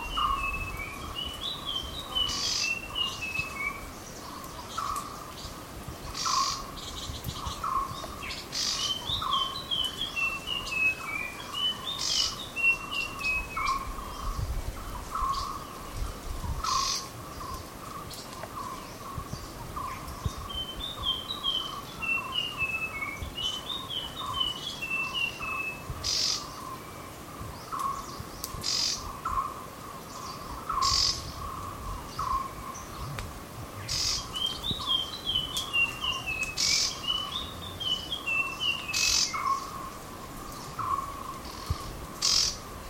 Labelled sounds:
Puff-throated Babbler (Pellorneum ruficeps)
- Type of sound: call